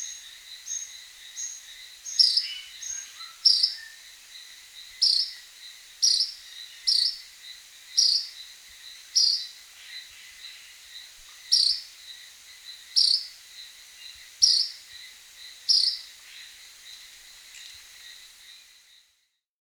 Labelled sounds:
Spotted Tody-Flycatcher (Todirostrum maculatum)